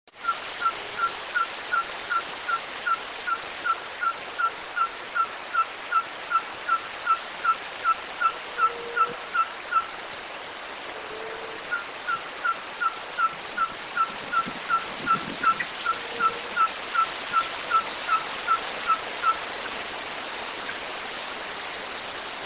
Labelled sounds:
Ferruginous Pygmy Owl (Glaucidium brasilianum)
- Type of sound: song
- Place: Guarani de Goiás, State of Goiás, Brazil
- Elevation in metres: 735
- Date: 2014-08-16 09:30